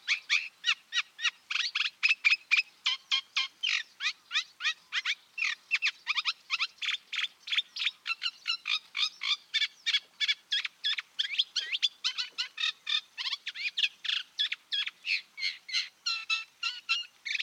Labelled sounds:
Eurasian Reed Warbler (Acrocephalus scirpaceus)
- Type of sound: song